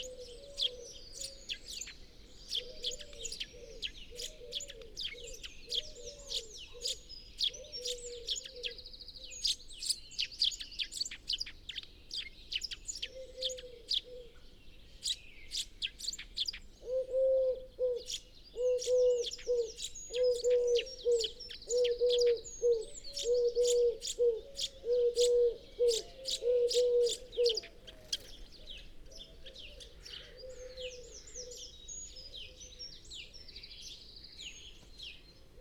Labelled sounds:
Eurasian Tree Sparrow (Passer montanus)